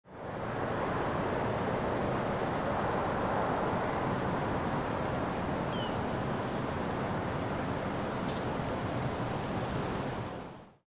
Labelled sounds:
European Golden Plover (Pluvialis apricaria)
- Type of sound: flight call, nocturnal flight call
- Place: Pihlajamäki, Helsinki, Uusimaa, Finland
- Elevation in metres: 40
- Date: 2018-09-07 01:49